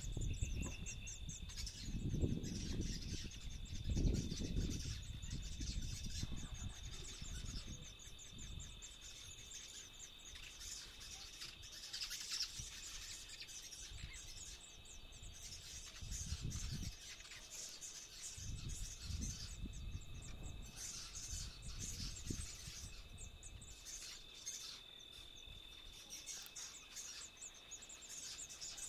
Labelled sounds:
Bornean Swiftlet (Collocalia dodgei)